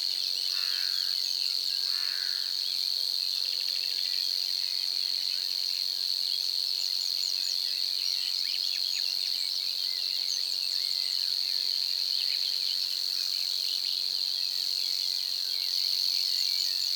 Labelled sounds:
Savi's Warbler (Locustella luscinioides)